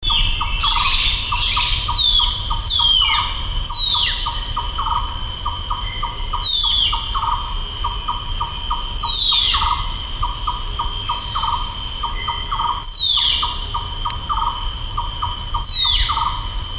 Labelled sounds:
Yellow-crowned Barbet (Psilopogon henricii)
- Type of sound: song
- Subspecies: henricii
- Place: Panti Bird Sanctuary, Johor, Malaysia
- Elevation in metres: 50
- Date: 2010-07-11